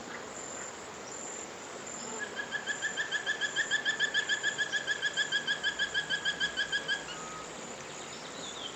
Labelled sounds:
Spot-breasted Woodpecker (Colaptes punctigula)
- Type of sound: song
- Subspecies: guttatus
- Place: Santa Cecilia, Sucumbios province, Ecuador
- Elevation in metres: 400
- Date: 2012-02-15 9:00
- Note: Sorry, it only sang once but it is natural vocalization. In secondary woodland near a marsh